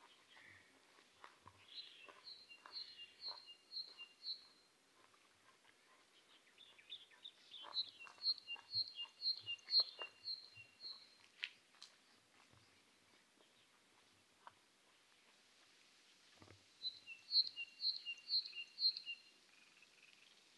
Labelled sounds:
Forest Wagtail (Dendronanthus indicus)
- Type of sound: song